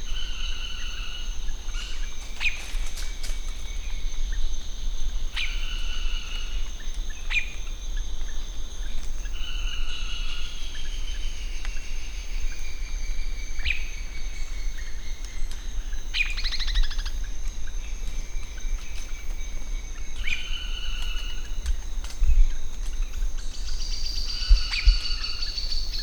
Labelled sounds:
White-shouldered Fire-eye (Pyriglena leucoptera)